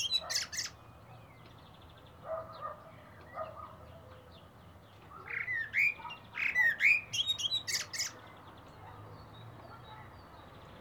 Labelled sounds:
Common Blackbird (Turdus merula)